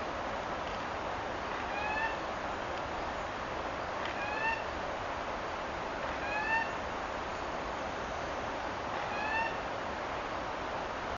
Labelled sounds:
Plate-billed Mountain Toucan (Andigena laminirostris)
- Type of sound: song